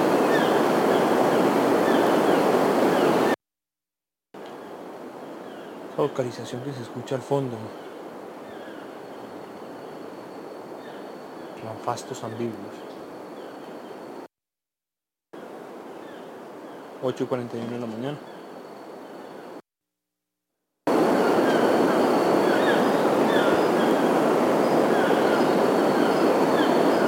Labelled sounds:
Yellow-throated Toucan (Ramphastos ambiguus)